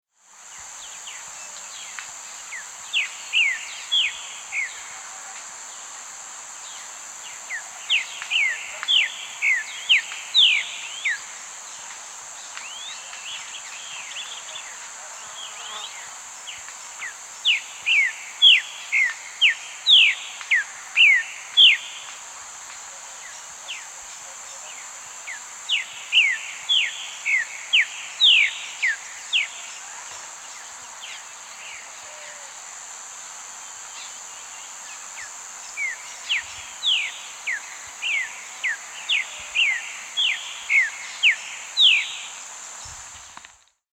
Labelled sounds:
Streaked Saltator (Saltator striatipectus)
- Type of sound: song
- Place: Bellavista reserve, Victoria, Caldas, Colombia
- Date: 2009-12-27 17:00